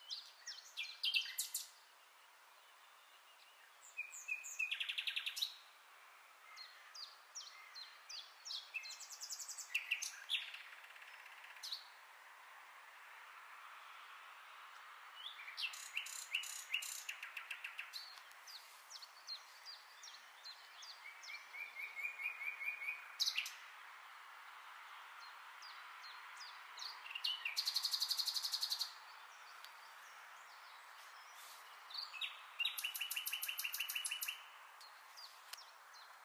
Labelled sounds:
Common Nightingale (Luscinia megarhynchos)
- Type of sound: song